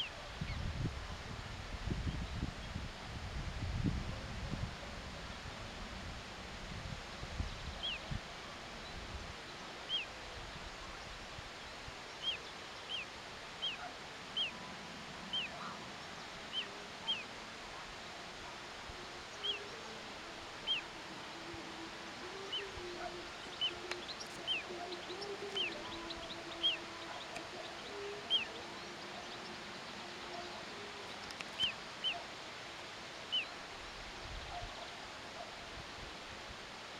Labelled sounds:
Little Ringed Plover (Charadrius dubius)
- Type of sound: call